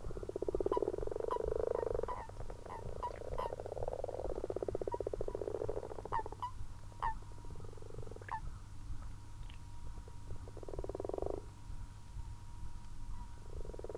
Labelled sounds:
Common Frog (Rana temporaria)
- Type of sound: advertisement call